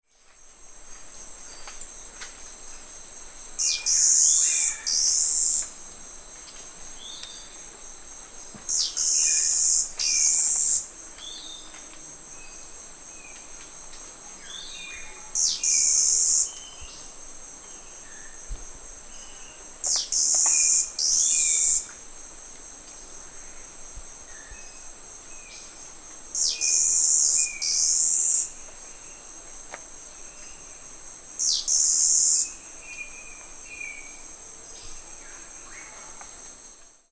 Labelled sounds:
Orange-billed Sparrow (Arremon aurantiirostris)
- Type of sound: call, song
- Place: RNA El Paujil, Serrania de las Quinchas, Santander, Colombia
- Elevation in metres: 200
- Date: 2010-01-22 14:00
- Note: same bird as in other Paujil recording from JF; more song